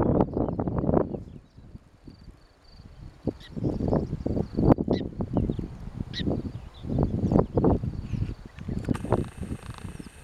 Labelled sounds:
Whiskered Tern (Chlidonias hybrida)
- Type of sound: flight call